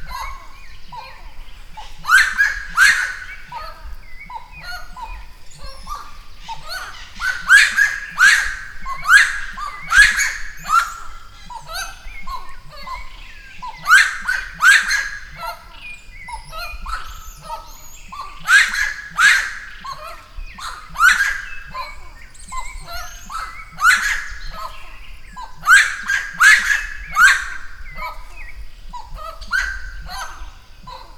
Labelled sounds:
Slaty-breasted Wood Rail (Aramides saracura)
- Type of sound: song